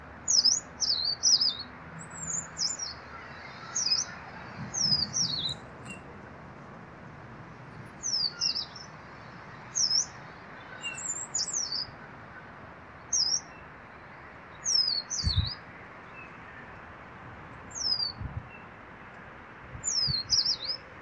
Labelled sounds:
Yellow-browed Warbler (Phylloscopus inornatus)
- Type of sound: song
- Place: Meicende reservoir, Arteixo (A Coruña), Spain
- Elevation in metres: 80
- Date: 2019-04-10 11:30